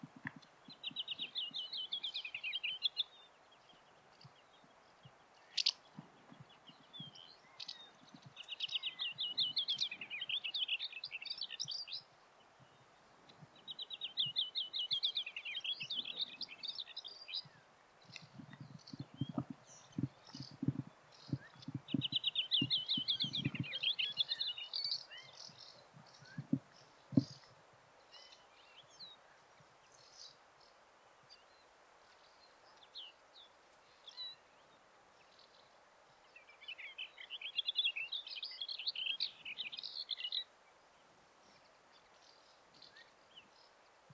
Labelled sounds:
Booted Warbler (Iduna caligata)
- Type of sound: song
- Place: Ottenby Fågelstation, Mörbylånga Municipality, Kalmar län, Sweden
- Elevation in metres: 0
- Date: 2021-06-07 06:00